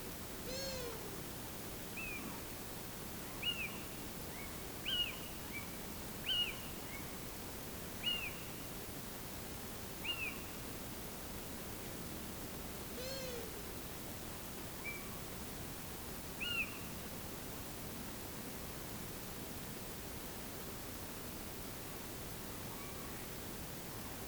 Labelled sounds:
Little Owl (Athene noctua)
- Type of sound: call, nocturnal flight call, song
- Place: Chavenay, Yvelines, Île-de-France, France
- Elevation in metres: 80
- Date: 2020-04-01 03:00